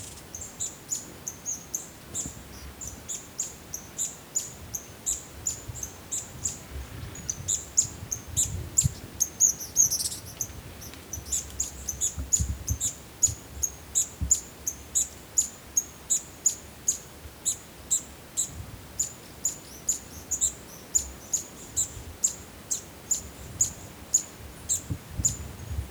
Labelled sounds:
Green-crowned Plovercrest (Stephanoxis lalandi)
- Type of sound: song